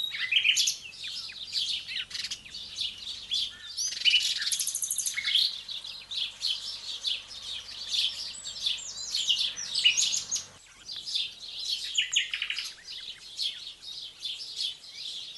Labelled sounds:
House Sparrow (Passer domesticus)